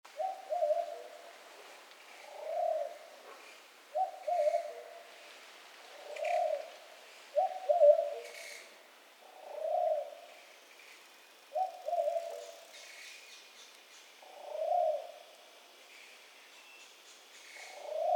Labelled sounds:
Plumbeous Pigeon (Patagioenas plumbea)
- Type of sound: call, song
- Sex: male
- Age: adult
- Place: Sadiri Lodge, Bolivia
- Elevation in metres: 900
- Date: 2023-11-06 11:38
- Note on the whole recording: two birds, one growling, one singing, another bird in the distance singing